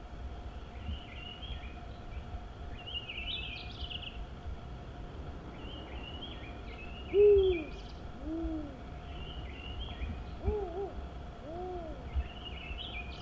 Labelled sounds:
Spotted Eagle-Owl (Bubo africanus)
- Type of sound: call
- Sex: female, male
- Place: Grahamstown, Western District, Eastern Cape, South Africa
- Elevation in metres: 600
- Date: 2015-07-09 06:30
- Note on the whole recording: A male and a female heard calling during the dawn chorus in the middle of winter from a suburban garden on the edge of town